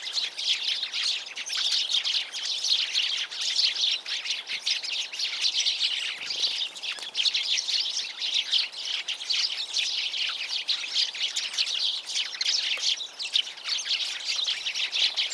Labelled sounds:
Eurasian Tree Sparrow (Passer montanus)
- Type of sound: call